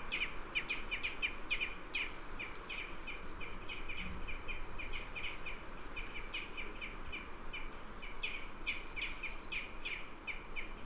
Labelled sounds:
Red Crossbill (Loxia curvirostra)
- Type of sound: flight call